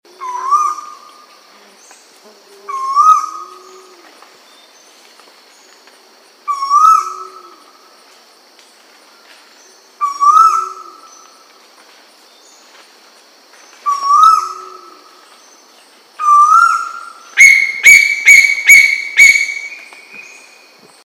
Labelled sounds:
Pacific Koel (Eudynamys orientalis)
- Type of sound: call, song
- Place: Arfak Mountains, Indonesia
- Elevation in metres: 1600
- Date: 2009-08-08